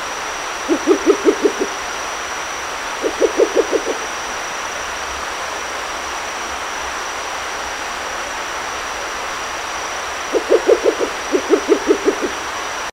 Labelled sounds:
Spectacled Owl (Pulsatrix perspicillata)
- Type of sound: song